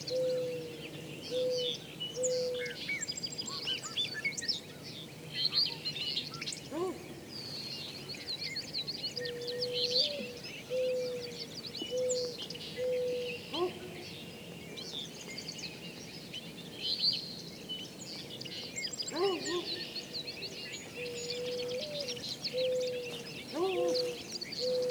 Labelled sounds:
Bobolink (Dolichonyx oryzivorus)
- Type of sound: song